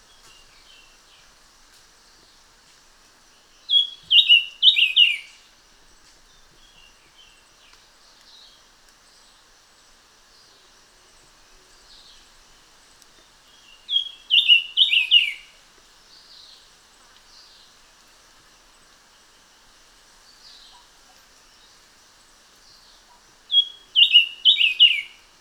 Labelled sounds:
Rose-throated Tanager (Piranga roseogularis)
- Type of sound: song